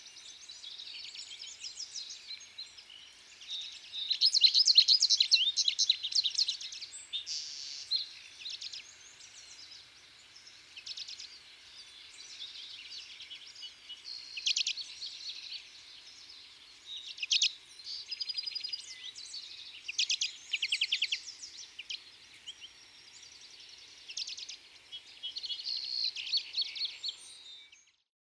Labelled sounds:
American Goldfinch (Spinus tristis)